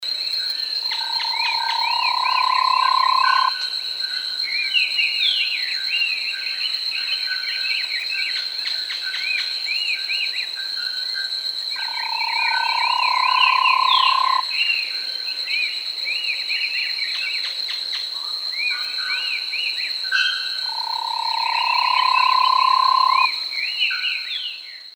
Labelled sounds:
White-breasted Tapaculo (Eleoscytalopus indigoticus)
- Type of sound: song
- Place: Estrada da Graciosa, Paraná state, Brazil
- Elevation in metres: 875
- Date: 2001-11-18 06:40